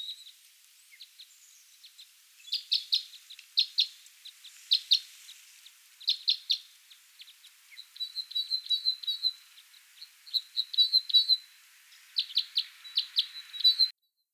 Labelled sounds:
Red Crossbill (Loxia curvirostra)
- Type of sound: song